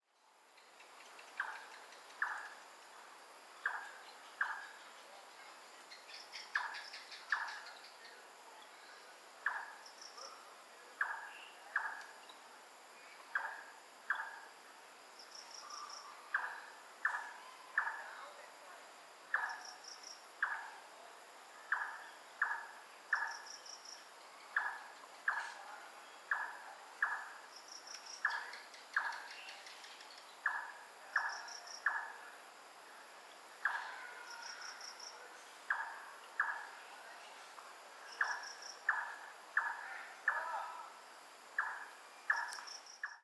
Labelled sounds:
Large-tailed Nightjar (Caprimulgus macrurus)
- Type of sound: song
- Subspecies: bimaculatus
- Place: BirdLife International (Asia) Office, Singapore
- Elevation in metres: 10
- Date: 2023-05-03 19:00